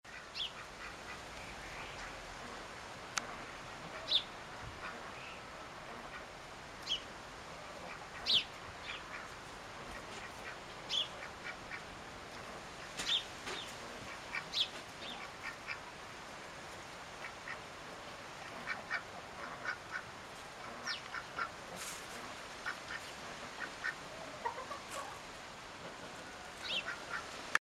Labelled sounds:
House Sparrow (Passer domesticus)
- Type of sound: call
- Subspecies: domesticus
- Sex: female
- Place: Toky, Pidvolochys'kyi district, Ternopil's'ka oblast, Ukraine
- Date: 2017-10-14 10:34